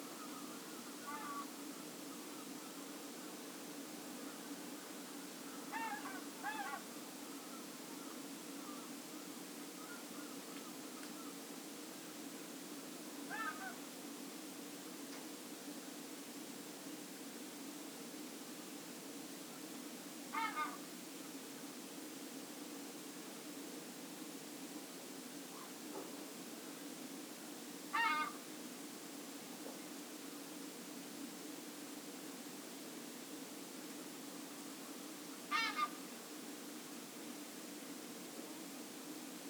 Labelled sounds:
Greylag Goose (Anser anser)
- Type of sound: call, flight call, nocturnal flight call
- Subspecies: anser
- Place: Knott End-on-Sea, Fylde, Lancashire, England, United Kingdom
- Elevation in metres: 0
- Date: 2021-09-15 00:13